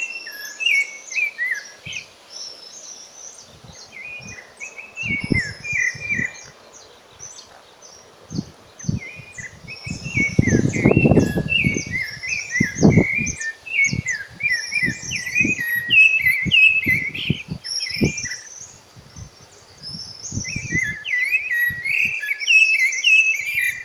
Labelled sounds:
Rufous-bellied Thrush (Turdus rufiventris)
- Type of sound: song